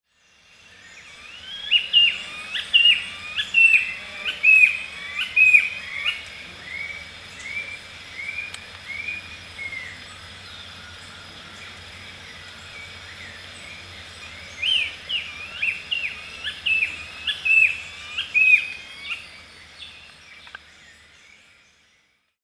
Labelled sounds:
White-throated Woodcreeper (Xiphocolaptes albicollis)
- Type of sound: canto
- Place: RPPN Serra Bonita, Brazil
- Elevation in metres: 900
- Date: 2018-03-01 06:30